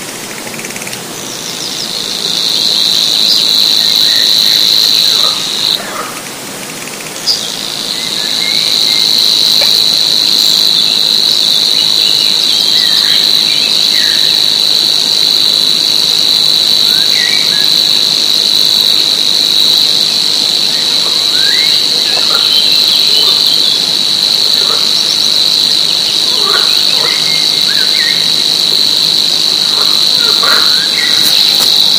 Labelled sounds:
Savi's Warbler (Locustella luscinioides)
- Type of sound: song